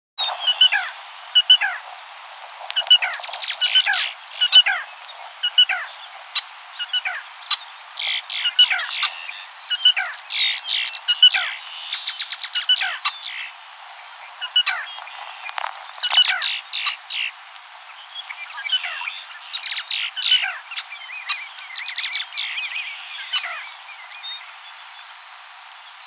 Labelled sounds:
Black Rail (Laterallus jamaicensis)
- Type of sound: call
- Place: Anahuac, Chambers County, Texas, United States
- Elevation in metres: 0
- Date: 2018-05-23